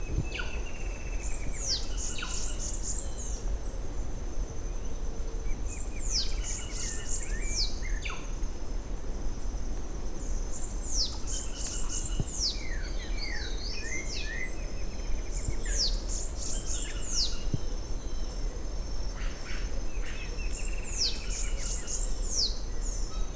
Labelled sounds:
Bananaquit (Coereba flaveola)
- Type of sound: song
- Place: Parque Nacional Iguazu, Misiones, Argentina
- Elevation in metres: 220
- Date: 2022-12-08 17:40